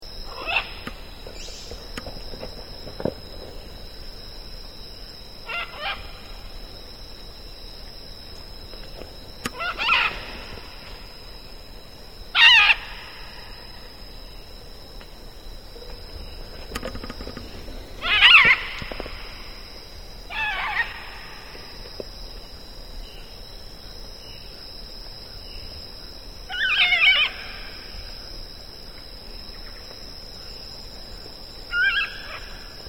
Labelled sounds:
Red-and-green Macaw (Ara chloropterus)
- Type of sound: flight call
- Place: Serranía Pilón, Pilón Lajas Biosphere Reserve, Beni, Bolivia
- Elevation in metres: 350
- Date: 1997-06-10 10:52
- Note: Two birds, probably a pair. At 850 m